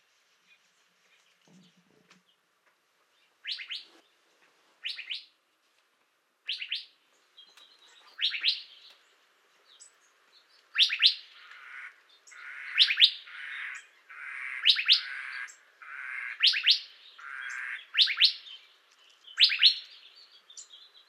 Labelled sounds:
Curve-billed Thrasher (Toxostoma curvirostre)